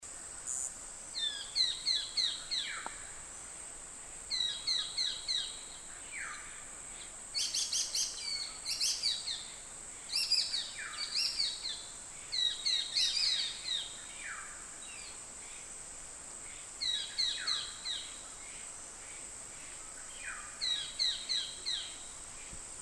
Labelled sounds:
White-mantled Kingfisher (Todiramphus albonotatus)
- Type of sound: call
- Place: Tuve, behind Kimbe Bay, New Britain, Papua New Guinea
- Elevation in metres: 250
- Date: 2009-08-19 11:30
- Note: Two birds present